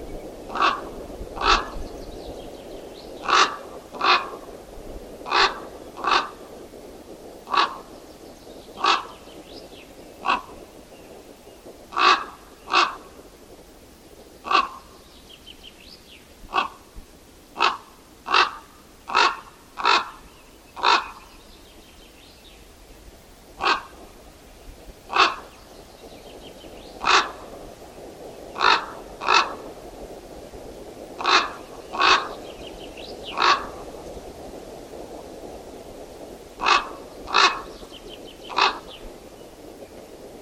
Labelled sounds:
Northern Raven (Corvus corax)
- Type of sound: call